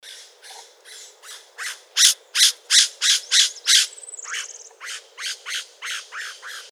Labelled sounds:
Red-rumped Cacique (Cacicus haemorrhous)
- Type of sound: call
- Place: Londrina State University (near Londrina), Londrina, Parana, Brazil
- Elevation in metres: 600
- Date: 2014-08-11 08:30